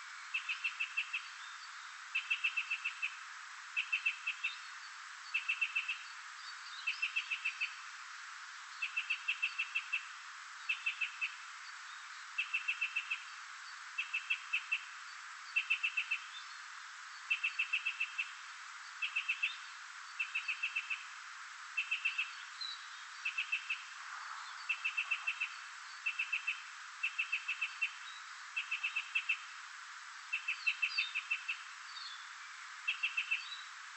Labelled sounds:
Red Crossbill (Loxia curvirostra)
- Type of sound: call